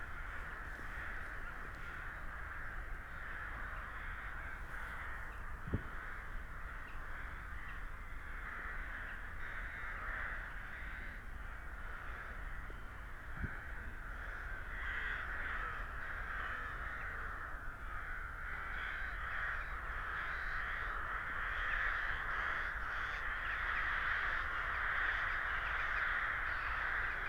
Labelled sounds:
Rook (Corvus frugilegus)